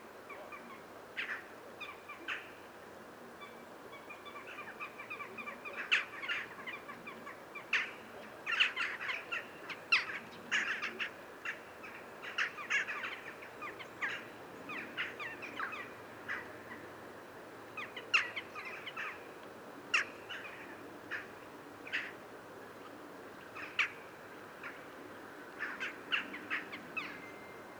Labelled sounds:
Western Jackdaw (Coloeus monedula)